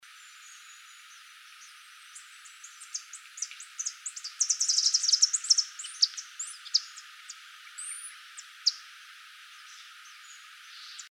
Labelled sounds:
Paradise Tanager (Tangara chilensis)
- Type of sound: call, subsong
- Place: Pava Negra Nature Reserve - Florencia, Caquetá., Colombia
- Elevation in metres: 1400
- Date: 2021-12-30 12:00